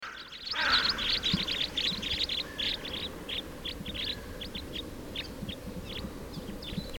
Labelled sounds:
Red Crossbill (Loxia curvirostra)
- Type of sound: flight call
- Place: NP Kandinsky Lakes, Khanty-Mansiyskiy Autonomous Okrug, Russia, Russian Federation
- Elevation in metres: 100
- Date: 2009-06-19 05:38
- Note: Birds not seen, pine forest